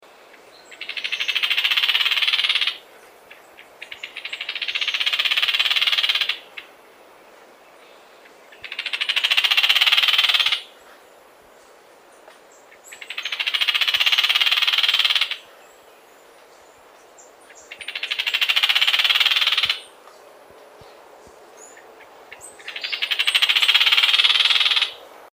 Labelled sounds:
Tepui Foliage-gleaner (Syndactyla roraimae)
- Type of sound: song
- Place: La Escalera, Bolívar, Venezuela
- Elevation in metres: 1400
- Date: 2009-03-27